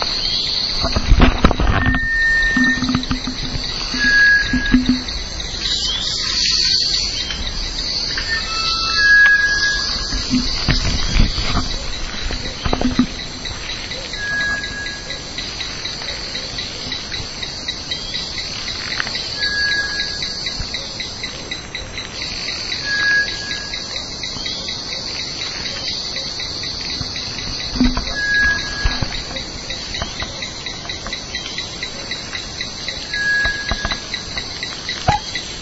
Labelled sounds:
Cinereous Tinamou (Crypturellus cinereus)